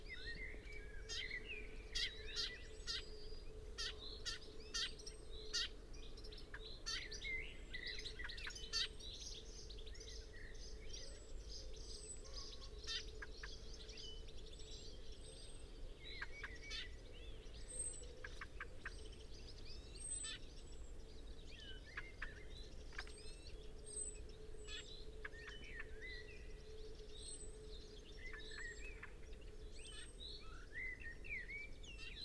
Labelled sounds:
Eurasian Tree Sparrow (Passer montanus)
- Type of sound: call
- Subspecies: montanus
- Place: Ryedale District, (near West Heslerton), North Yorkshire, England, United Kingdom
- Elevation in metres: 170
- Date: 2019-06-05 05:47